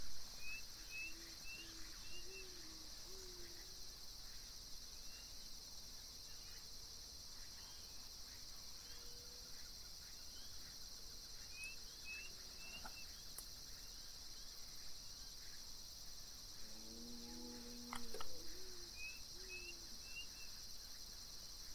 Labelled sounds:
Striped Cuckoo (Tapera naevia)
- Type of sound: call
- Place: Botucatu, São Paulo, Brazil
- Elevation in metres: 850
- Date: 2018-05-10 18:30